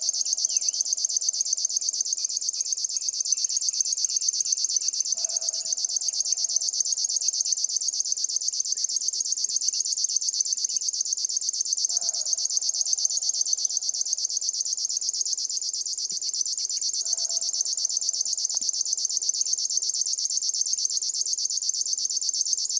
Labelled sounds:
River Warbler (Locustella fluviatilis)
- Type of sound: song